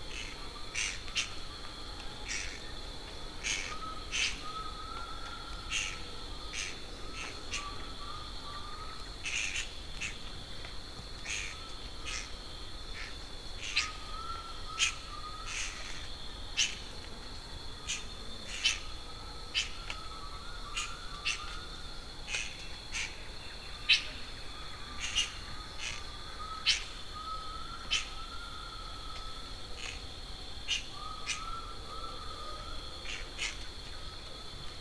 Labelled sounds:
Thrush-like Wren (Campylorhynchus turdinus)
- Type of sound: call